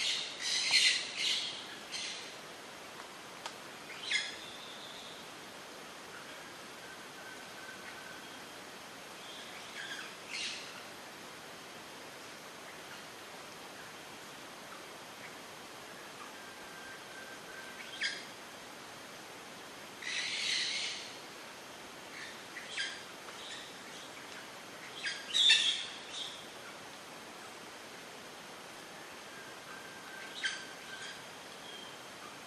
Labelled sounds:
Maroon-tailed Parakeet (Pyrrhura melanura)
- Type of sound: call